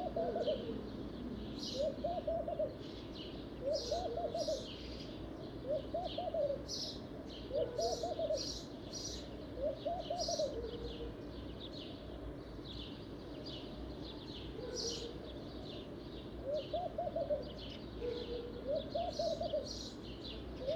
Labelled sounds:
Laughing Dove (Spilopelia senegalensis)
- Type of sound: song